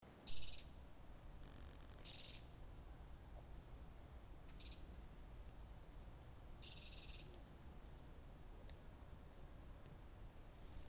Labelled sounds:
Huet's Fulvetta (Alcippe hueti)
- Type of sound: call
- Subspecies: hueti
- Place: Fuzhou, Fujian, China
- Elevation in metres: 70
- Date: 2023-01-18 17:36